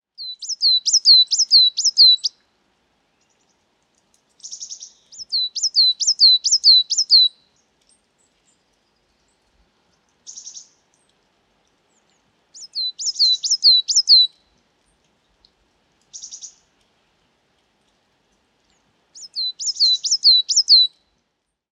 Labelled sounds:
Coal Tit (Periparus ater)
- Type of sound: song
- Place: Bådahällan, Umeå Municipality, Västerbotten County, Sweden
- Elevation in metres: 0
- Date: 2023-02-18 09:00